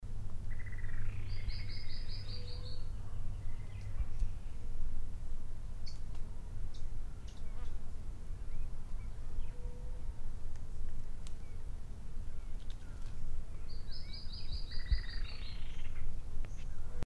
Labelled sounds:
Tropical Gnatcatcher (Polioptila plumbea)
- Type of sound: song
- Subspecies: plumbiceps
- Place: Finca Ramírez, vereda Ayacucho, San Cayetano, Norte de Santander, Colombia
- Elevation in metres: 550
- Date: 2009-12-19 08:00
- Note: BSA 749